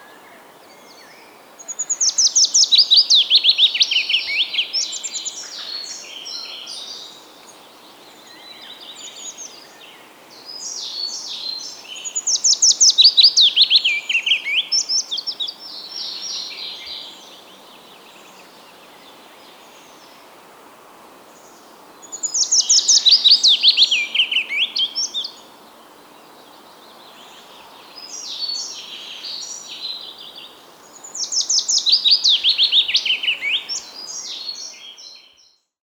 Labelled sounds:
Willow Warbler (Phylloscopus trochilus)
- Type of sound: song